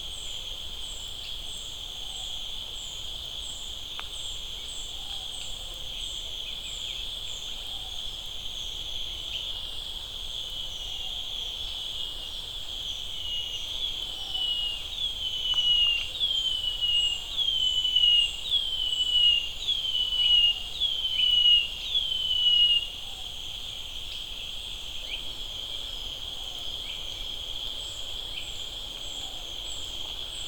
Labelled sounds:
Brown-headed Greenlet (Hylophilus brunneiceps)
- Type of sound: song